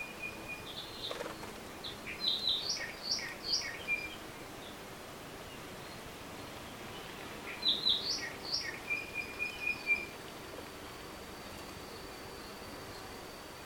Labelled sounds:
Apapane (Himatione sanguinea)